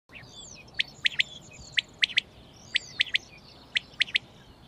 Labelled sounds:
Common Quail (Coturnix coturnix)
- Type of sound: song
- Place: Dahme-Spreewald (near Heidesee), Brandenburg, Germany
- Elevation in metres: 30
- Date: 2019-06-13 05:25